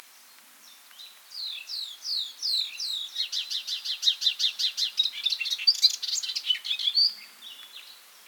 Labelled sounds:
Melodious Warbler (Hippolais polyglotta)
- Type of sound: song
- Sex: male
- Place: Arrondissement de Laon (near Sons-et-Ronchères), Aisne, Hauts-de-France, France
- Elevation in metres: 130
- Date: 2022-05-11 10:00